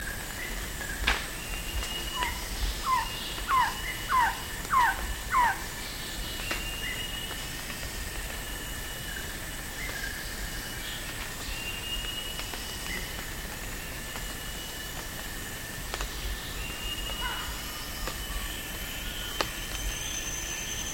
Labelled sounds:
Red-naped Trogon (Harpactes kasumba)
- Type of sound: song
- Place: Sumatra, Way Kambas, Indonesia
- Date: 2002-04-28